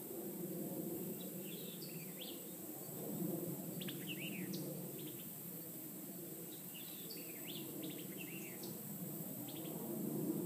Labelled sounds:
White-eyed Vireo (Vireo griseus)
- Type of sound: song